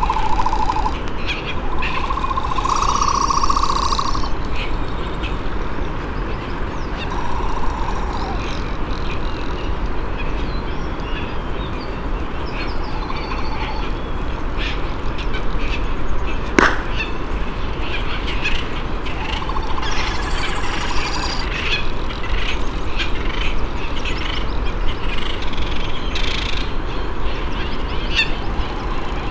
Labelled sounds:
Great Frigatebird (Fregata minor)